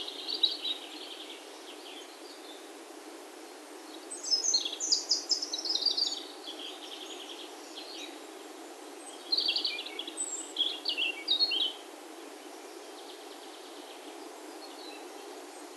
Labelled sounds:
European Robin (Erithacus rubecula)
- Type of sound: song